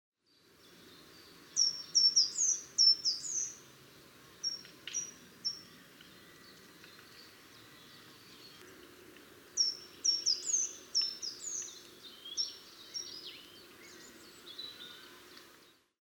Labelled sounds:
Short-toed Treecreeper (Certhia brachydactyla)
- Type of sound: call, song
- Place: Zemst, Vlaams-Brabant, Vlaanderen, Belgium
- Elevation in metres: 10
- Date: 2019-03-22 12:45